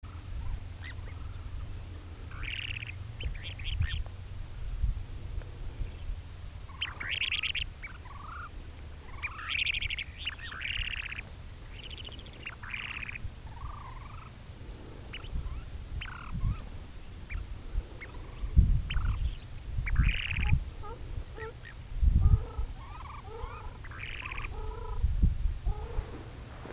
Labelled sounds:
Kentish Plover (Charadrius alexandrinus)
- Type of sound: call, song
- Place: Zhalagash District, Kyzylorda Province, Kazakhstan
- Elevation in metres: 100
- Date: 2014-05-01 05:00